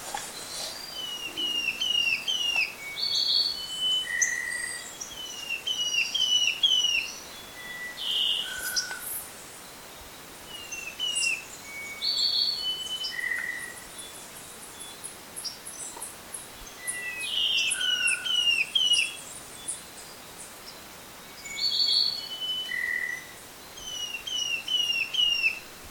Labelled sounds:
Yungas Antwren (Myrmotherula grisea)
- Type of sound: song
- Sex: female
- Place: Cerro Asunta Pata, La Paz, Bolivia
- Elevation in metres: 1100
- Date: 2022-07-20 10:00
- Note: Song of female-type bird. Plaintive notes were repeated 2-5 times